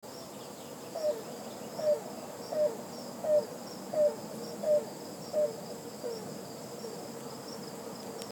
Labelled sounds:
Yellow-billed Cuckoo (Coccyzus americanus)
- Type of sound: call
- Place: Yuma East Wetlands, Yuma, Arizona, United States
- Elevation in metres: 40
- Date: 2013-07-17 05:00